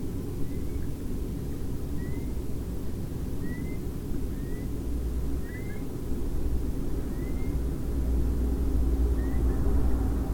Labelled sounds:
Eurasian Curlew (Numenius arquata)
- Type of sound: nocturnal flight call